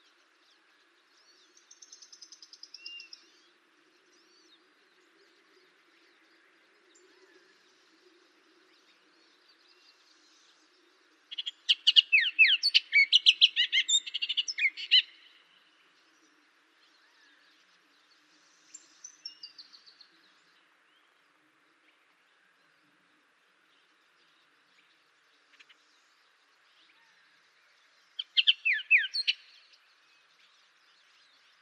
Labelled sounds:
Bullock's Oriole (Icterus bullockii)